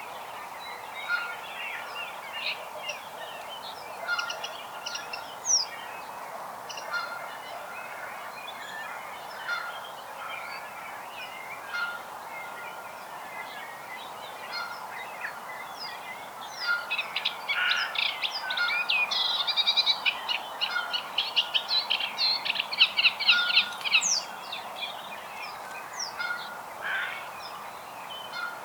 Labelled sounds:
Common Reed Bunting (Emberiza schoeniclus)
- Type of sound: call